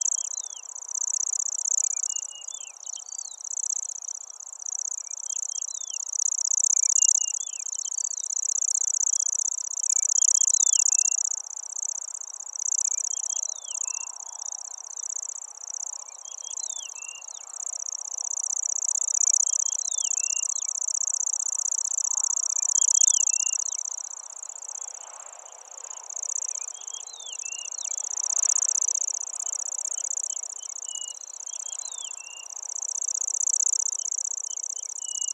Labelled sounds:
Lanceolated Warbler (Locustella lanceolata)
- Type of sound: song
- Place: Tunkinsky District, Buryatiya Republits, Russian Federation
- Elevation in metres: 700
- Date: 2019-06-08 16:30